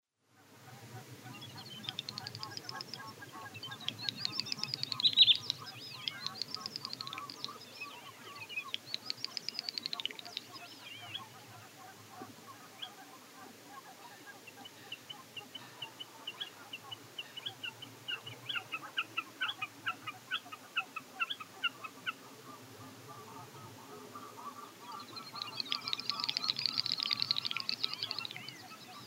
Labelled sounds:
Great Snipe (Gallinago media)
- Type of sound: song
- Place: Hjälstaviken, Uppland, Sweden
- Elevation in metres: 50
- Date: 2012-05-06 22:05
- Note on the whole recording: Migrants displaying. Same birds as on XC100517